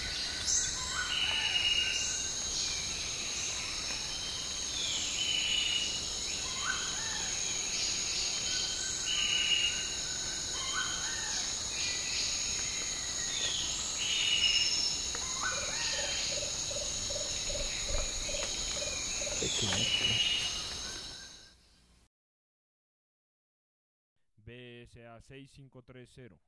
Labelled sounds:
Lemon-throated Barbet (Eubucco richardsoni)